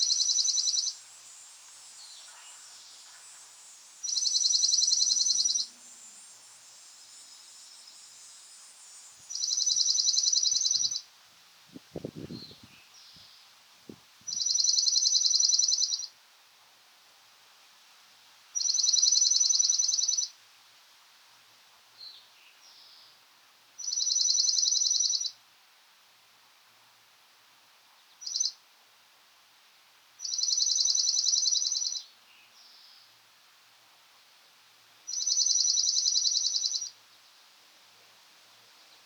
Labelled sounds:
Dark-eyed Junco (Junco hyemalis)
- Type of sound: song